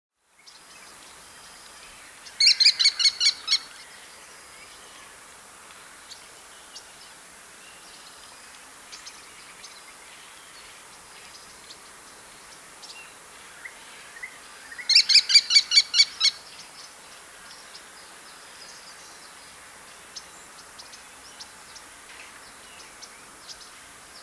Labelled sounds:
American Kestrel (Falco sparverius)
- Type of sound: call
- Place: Cattle Call Park, Brawley, Imperial County, California, United States
- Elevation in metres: -50
- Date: 2017-02-03 16:46